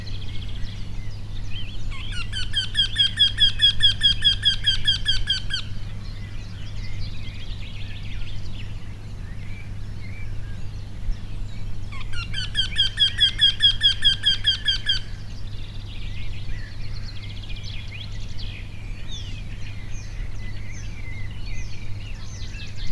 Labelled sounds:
Eurasian Wryneck (Jynx torquilla)
- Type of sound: song
- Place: Brandenburg (near Schwedt/Oder), Gryfino County, Brandenburg, Germany
- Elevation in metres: 0
- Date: 2017-04-01 06:05
- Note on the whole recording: Same bird as XC362552